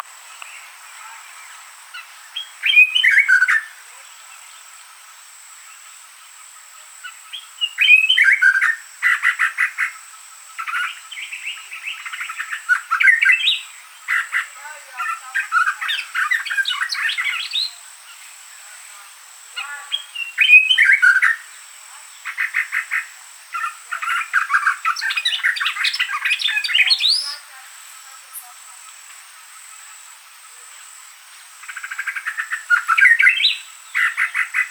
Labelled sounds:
Little Greenbul (Eurillas virens)
- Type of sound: song
- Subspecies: virens
- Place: Semuliki NP, Bundibugyo, Western Region, Uganda
- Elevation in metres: 700
- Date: 2018-08-02 15:30